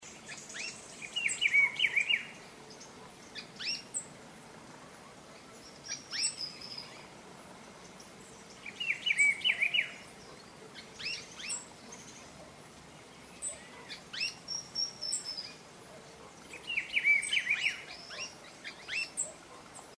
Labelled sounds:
Rufous-browed Peppershrike (Cyclarhis gujanensis)
- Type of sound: song
- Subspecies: virenticeps
- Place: Parque Universitario (PUEAR), Universidad Nacional de Loja, Loja, Ecuador
- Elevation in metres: 2300
- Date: 2012-04-28 09:00